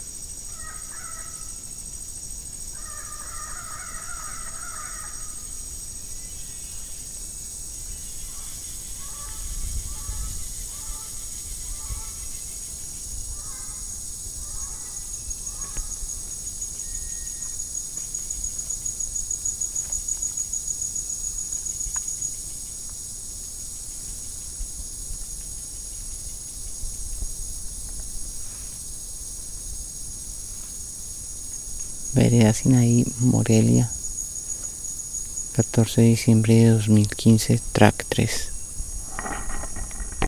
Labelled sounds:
Cinereous Tinamou (Crypturellus cinereus)
- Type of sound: song